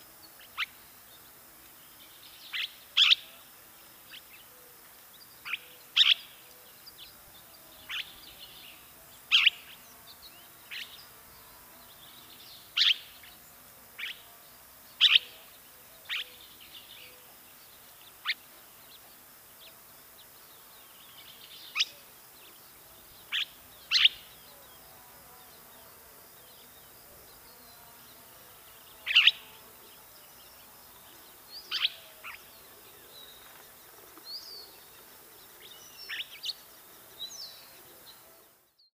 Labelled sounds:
California Thrasher (Toxostoma redivivum)
- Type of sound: call